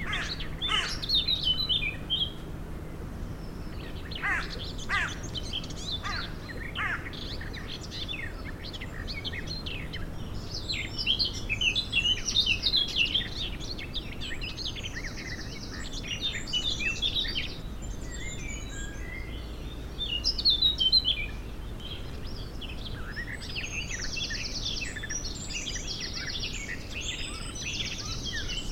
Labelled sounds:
Garden Warbler (Sylvia borin)
- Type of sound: song